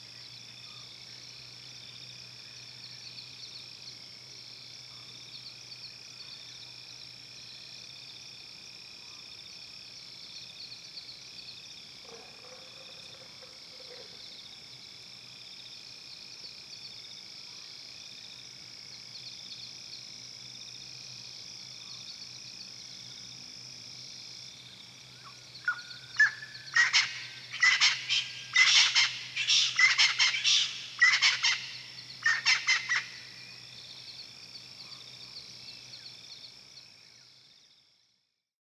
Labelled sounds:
Natal Spurfowl (Pternistis natalensis)
- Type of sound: song